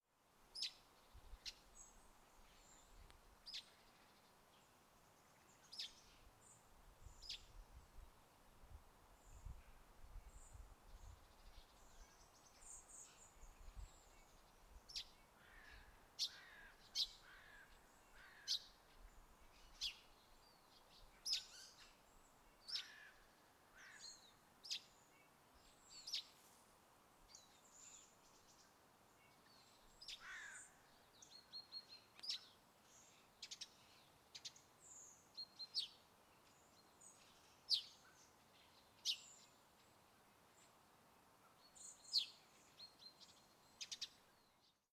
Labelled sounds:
Eurasian Tree Sparrow (Passer montanus)
- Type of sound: call
- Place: Vartioharju, Helsinki, Uusimaa, Finland
- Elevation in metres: 0
- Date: 2019-10-13 08:20